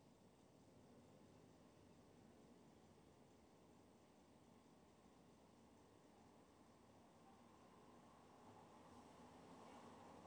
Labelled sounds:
Common Myna (Acridotheres tristis)
- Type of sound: song